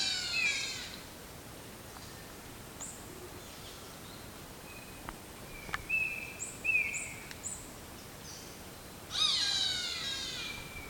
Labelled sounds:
Slender-billed Kite (Helicolestes hamatus)
- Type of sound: reclamo?